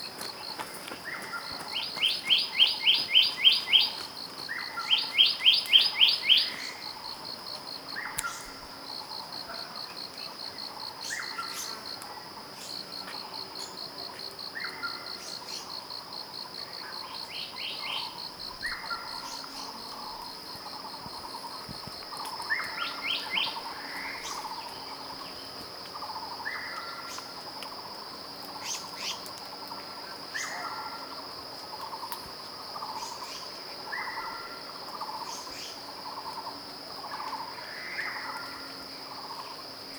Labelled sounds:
Black-naped Monarch (Hypothymis azurea)
- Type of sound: song
- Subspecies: oberholseri
- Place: Jiaoxi Township, Yilan County, Taiwan
- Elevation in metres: 30
- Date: 2023-04-17 06:36